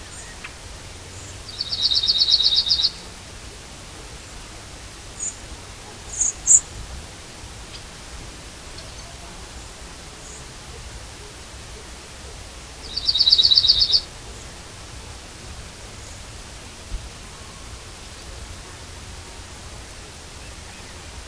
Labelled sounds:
Cirl Bunting (Emberiza cirlus)
- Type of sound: song